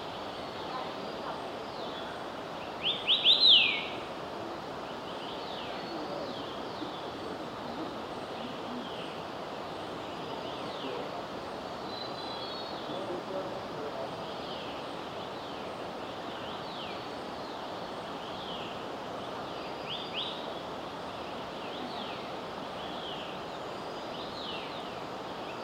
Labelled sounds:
White-eared Sibia (Heterophasia auricularis)
- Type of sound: song